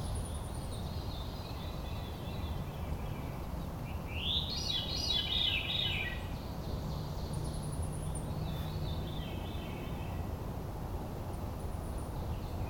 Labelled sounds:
Veery (Catharus fuscescens)